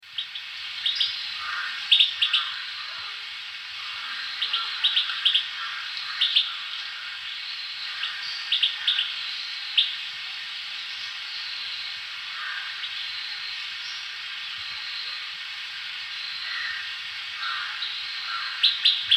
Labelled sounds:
Black-capped Bulbul (Rubigula melanicterus)
- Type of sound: ? call, song
- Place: Sri Lanka